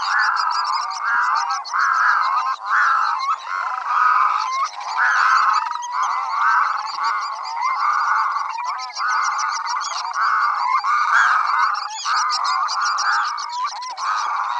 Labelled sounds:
Red-throated Loon (Gavia stellata)